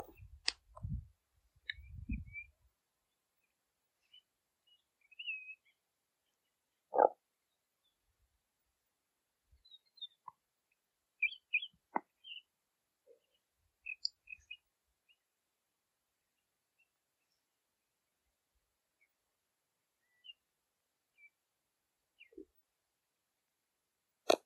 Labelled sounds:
Crissal Thrasher (Toxostoma crissale)
- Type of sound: song
- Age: adult
- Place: Seligman, Yavapai County, Arizona, United States
- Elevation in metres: 1600
- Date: 2021-04-03 19:00